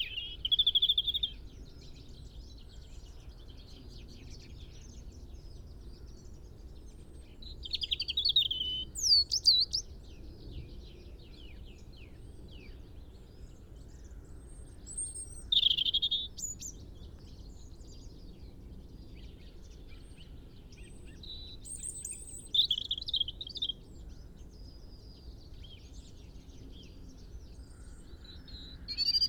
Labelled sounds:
European Robin (Erithacus rubecula)
- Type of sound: song